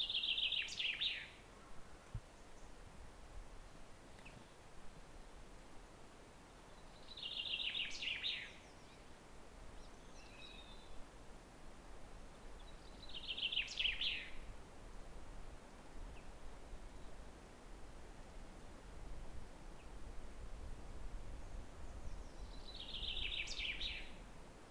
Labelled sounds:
Common Chaffinch (Fringilla coelebs)
- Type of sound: song